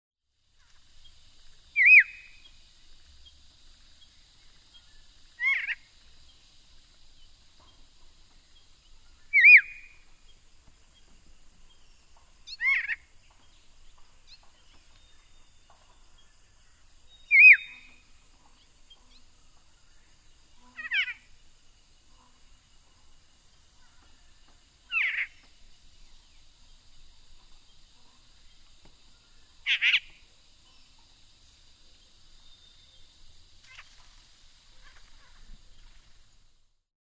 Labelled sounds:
Chestnut-winged Starling (Onychognathus fulgidus)
- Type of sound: call
- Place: Kakum National Park, Ghana
- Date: 2022-03-22 10:00